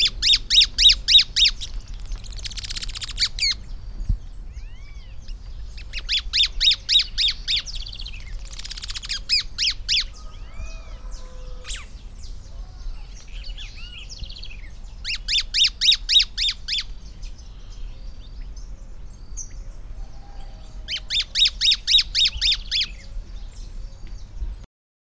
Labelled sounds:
Orange-eyed Thornbird (Phacellodomus erythrophthalmus)
- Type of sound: song